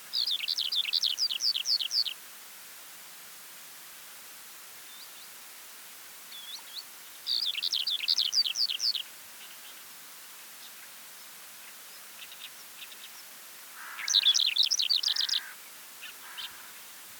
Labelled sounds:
Asian Short-toed Lark (Alaudala cheleensis)
- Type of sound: flight call